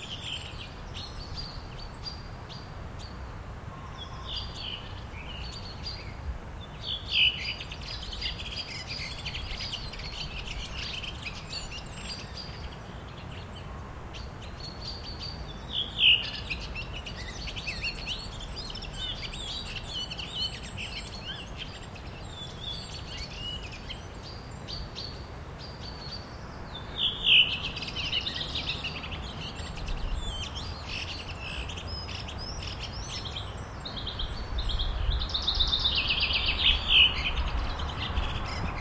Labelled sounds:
Redwing (Turdus iliacus)
- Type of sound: song